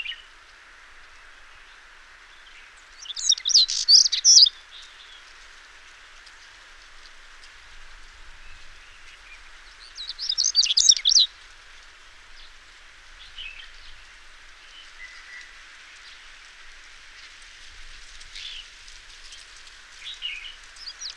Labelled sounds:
Siberian Stonechat (Saxicola maurus)
- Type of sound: song